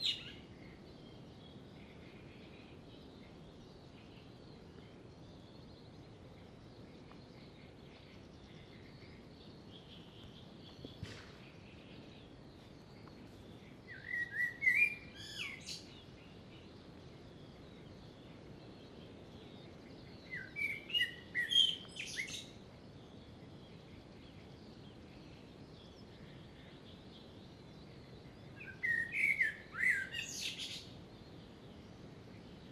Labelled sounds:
Common Blackbird (Turdus merula)
- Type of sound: song